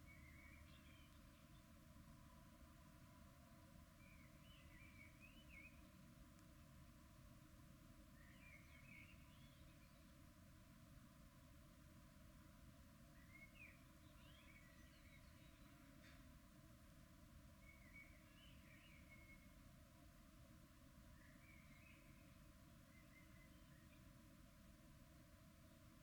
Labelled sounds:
Common Blackbird (Turdus merula)
- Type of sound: dawn song